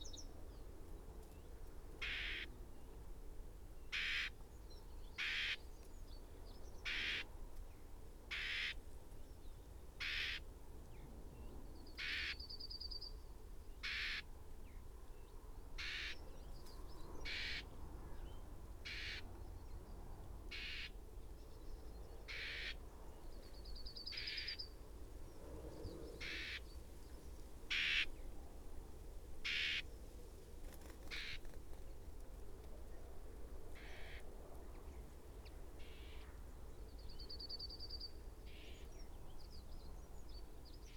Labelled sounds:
Common Whitethroat (Curruca communis)
- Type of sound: call
- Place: Ryedale District (near Helperthorpe), North Yorkshire, England, United Kingdom
- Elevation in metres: 80
- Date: 2017-07-31 08:11